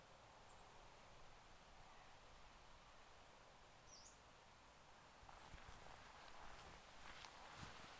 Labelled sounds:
Yellow-browed Warbler (Phylloscopus inornatus)
- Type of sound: call
- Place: Flamborough Head, East Yorkshire, UK, United Kingdom
- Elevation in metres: 40
- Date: 2020-10-15 12:33